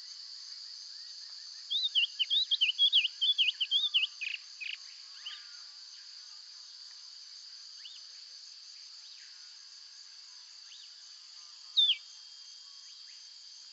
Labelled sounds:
Plumbeous Seedeater (Sporophila plumbea)